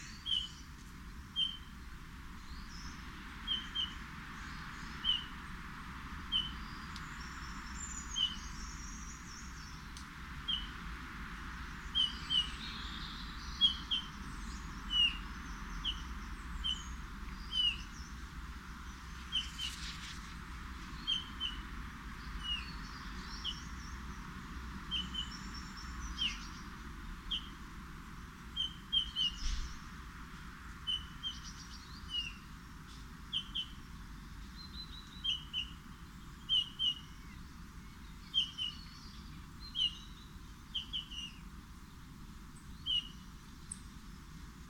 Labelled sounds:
Eurasian Bullfinch (Pyrrhula pyrrhula)
- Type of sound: call
- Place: Ireland (near Cork), Cork City, County Cork, Ireland
- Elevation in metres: 40
- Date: 2020-09-21 06:30
- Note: probably more than one bird involved , contact calls. some notch filter to reduce traffic noise. ls-p1, dodotronic